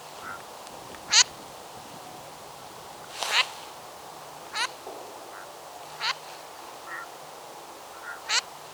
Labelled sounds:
Eurasian Teal (Anas crecca)
- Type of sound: call, grunt call
- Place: Stokkseyri, Southern Region, Iceland
- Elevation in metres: 0
- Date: 2018-08-16 20:00